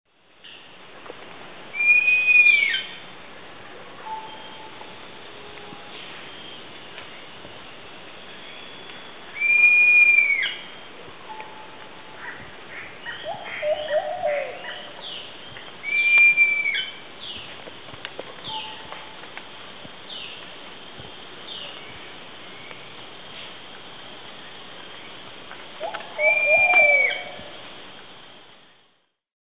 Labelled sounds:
Cinereous Mourner (Laniocera hypopyrra)
- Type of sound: call
- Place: Orellana: Right (s) bank Río Napo opposite 'La Selva Lodge' and 'Sacha Lodge', Ecuador
- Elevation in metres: 235